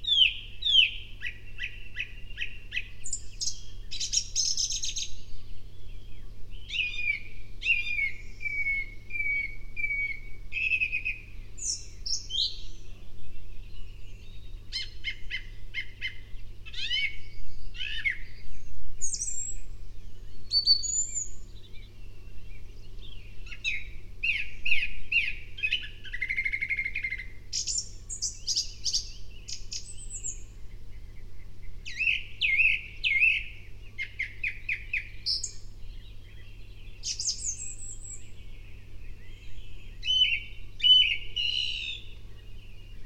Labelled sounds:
Song Thrush (Turdus philomelos)
- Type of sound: dawn song